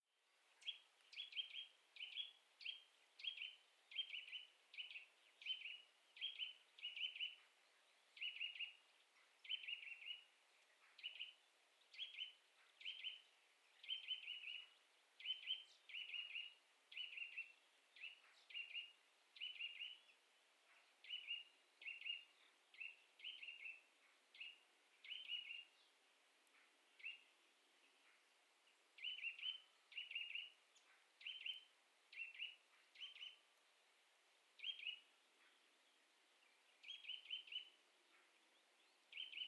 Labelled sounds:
Eurasian Nuthatch (Sitta europaea)
- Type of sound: call, song
- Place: Underhill Farm, Peak National Park, Staffordshire, England, United Kingdom
- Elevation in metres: 340
- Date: 2018-04-13 10:00